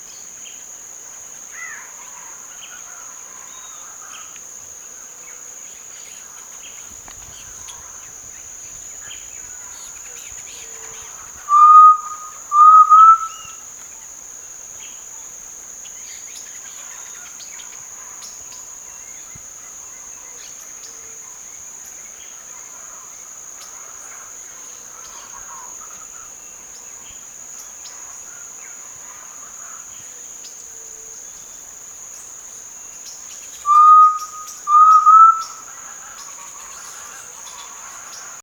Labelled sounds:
Undulated Tinamou (Crypturellus undulatus)
- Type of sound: song